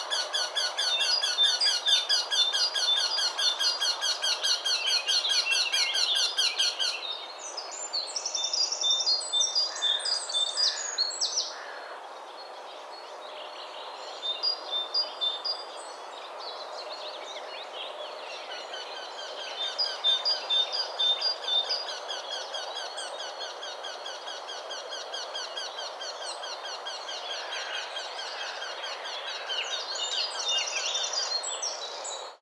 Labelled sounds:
Eurasian Wryneck (Jynx torquilla)
- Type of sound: song